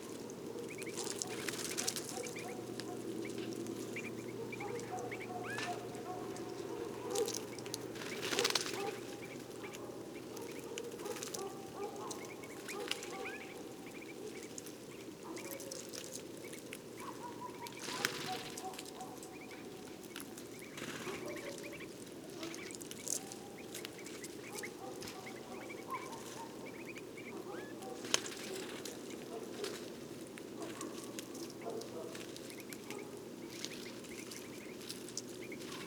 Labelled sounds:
Pine Grosbeak (Pinicola enucleator)
- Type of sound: contact call
- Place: Garkalne, Priekuļu pagasts, Latvia
- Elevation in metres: 110
- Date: 2009-01-03 15:50
- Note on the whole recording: A flock of six birds feeding in larches